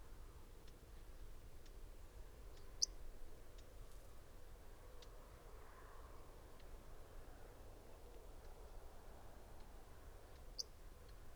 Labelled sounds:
Corn Bunting (Emberiza calandra)
- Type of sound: call
- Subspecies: calandra
- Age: adult
- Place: Ryedale District, (near West Lutton), North Yorkshire, England, United Kingdom
- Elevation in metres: 90
- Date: 2021-08-02 06:53